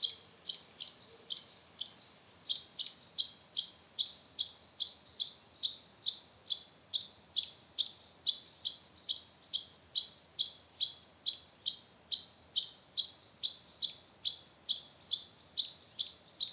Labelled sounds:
European Pied Flycatcher (Ficedula hypoleuca)
- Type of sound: alarm call